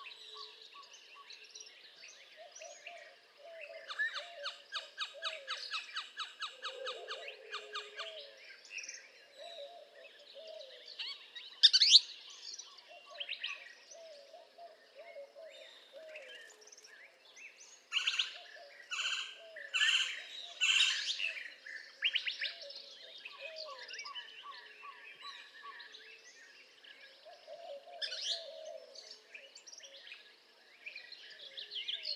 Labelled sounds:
Thick-billed Kingbird (Tyrannus crassirostris)
- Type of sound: call